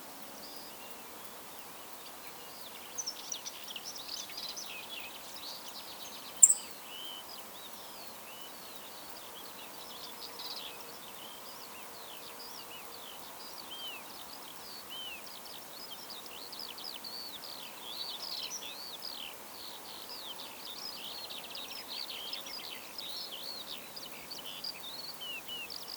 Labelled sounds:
Song Thrush (Turdus philomelos)
- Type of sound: call